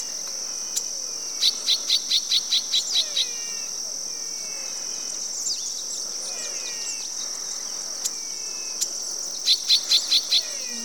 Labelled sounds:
Lesser Grass Finch (Emberizoides ypiranganus)
- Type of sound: call
- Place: Coxilha Rica, Lages, Santa Catarina, Brazil
- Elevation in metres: 1000
- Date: 2019-01-29 18:00
- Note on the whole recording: Holding territory in a small marsh with scattered woody shrubs